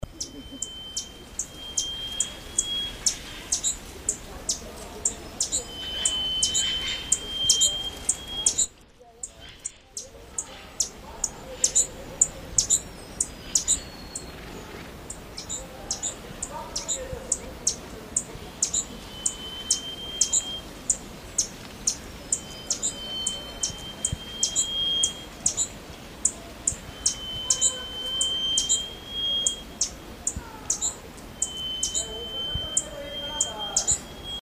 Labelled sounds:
Green-crowned Plovercrest (Stephanoxis lalandi)
- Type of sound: lek
- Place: Serra dos Órgãos National Park - RJ, Brazil
- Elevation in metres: 1700
- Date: 2007-09-08 12:10